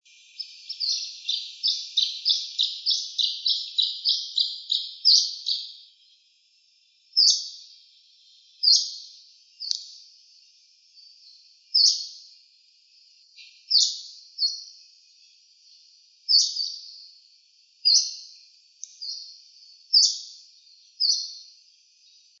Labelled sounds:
Canary Islands Chiffchaff (Phylloscopus canariensis)
- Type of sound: call, song
- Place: Isla de el Hierro (near Frontera), Santa Cruz de Tenerife, Canarias, Spain
- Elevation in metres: 950
- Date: 2016-02-04 17:00